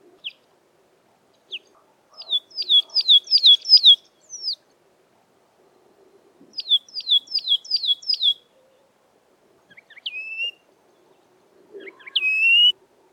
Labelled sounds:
Golden-breasted Bunting (Emberiza flaviventris)
- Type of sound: call, song
- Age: adult
- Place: Aberdeen Plain (near Noagashoogte), Western District, Eastern Cape, South Africa
- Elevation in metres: 500
- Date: 2022-08-10 08:00
- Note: Golden-breasted Bunting heard singing at first and then making the call at the end of this sound clip. Recorded on a warm, calm winter's morning in scattered bush in the southern Karoo